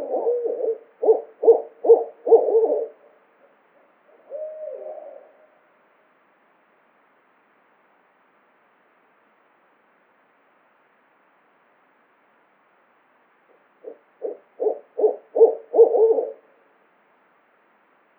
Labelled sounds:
Barred Owl (Strix varia)
- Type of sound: song